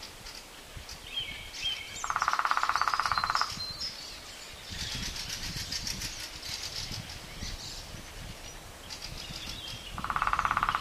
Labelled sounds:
Lesser Spotted Woodpecker (Dryobates minor)
- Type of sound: drumming